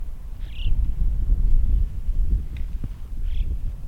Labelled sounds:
Alpine Chough (Pyrrhocorax graculus)
- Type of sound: call
- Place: Molines-en-Queyras, Hautes-Alpes, Provence-Alpes-Côte d'Azur, France
- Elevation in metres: 2700
- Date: 2019-07-20 15:30